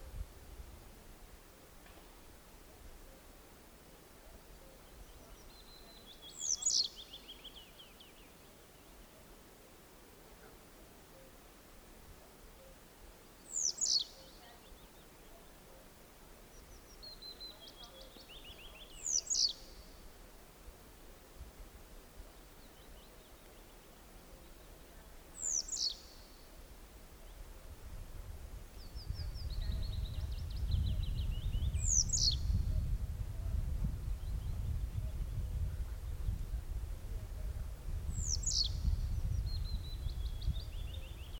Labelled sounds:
Western Yellow Wagtail (Motacilla flava)
- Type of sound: song